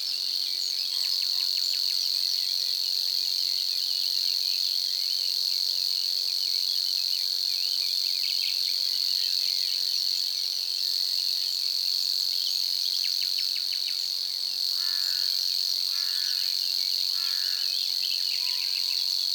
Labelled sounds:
Savi's Warbler (Locustella luscinioides)